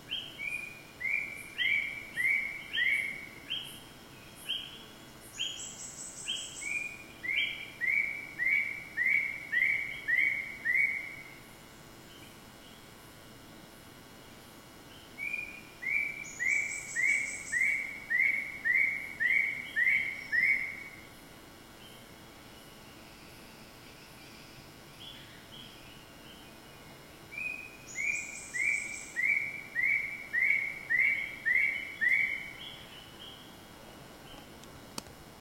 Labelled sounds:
Rusty-breasted Cuckoo (Cacomantis sepulcralis)
- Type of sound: song